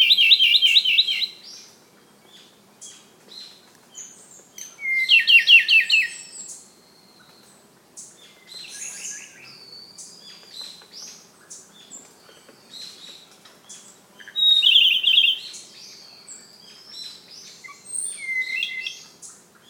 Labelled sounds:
Ryukyu Robin (Larvivora komadori)
- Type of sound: song